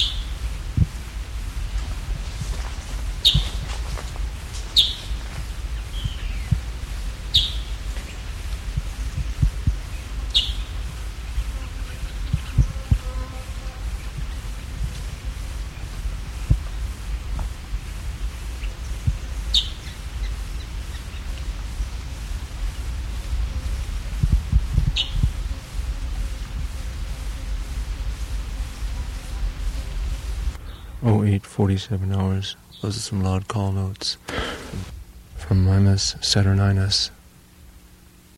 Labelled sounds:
Chalk-browed Mockingbird (Mimus saturninus)
- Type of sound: call